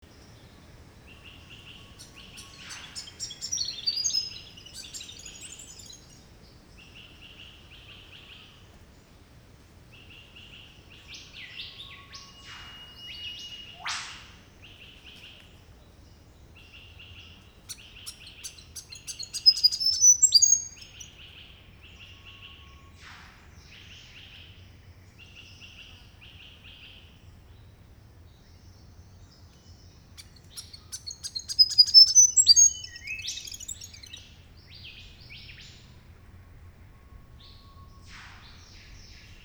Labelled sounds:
Grey Fantail (Rhipidura albiscapa)
- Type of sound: song
- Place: Lamington National Park (near O'reilly), Queensland, Australia
- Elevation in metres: 900
- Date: 2011-10-22 05:30